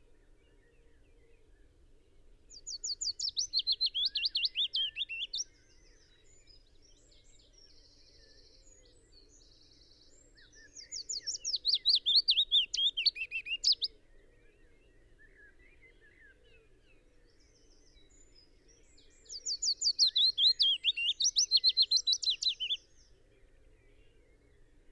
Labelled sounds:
Willow Warbler (Phylloscopus trochilus)
- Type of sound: song